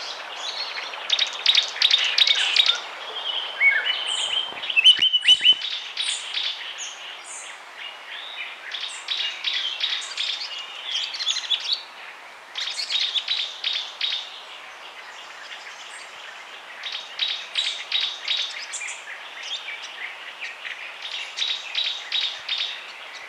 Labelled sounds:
Grey-backed Camaroptera (Camaroptera brevicaudata)
- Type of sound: song